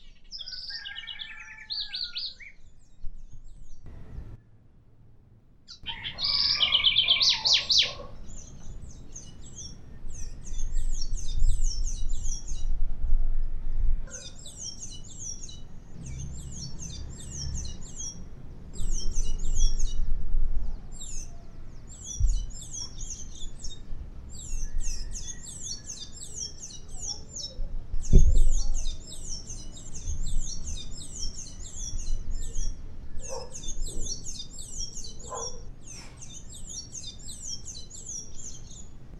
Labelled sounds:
House Wren (Troglodytes aedon)
- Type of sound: song
- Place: Girardota, Girardota, Antioquia, Colombia
- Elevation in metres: 1400
- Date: 2020-02-09 06:30
- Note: especie montada en un arbol temprano en la mañana tipo 630am, solo se escuchó el canto, no hubo avistamiento